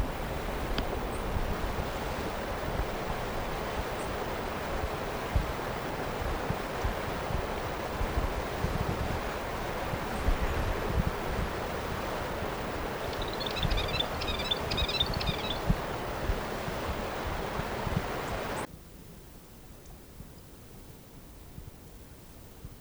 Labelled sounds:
Scarlet-bellied Mountain Tanager (Anisognathus igniventris)